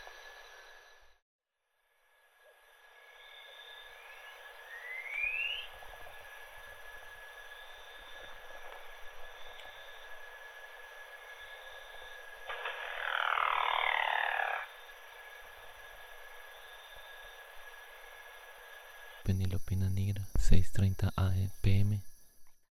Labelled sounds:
Highland Guan (Penelopina nigra)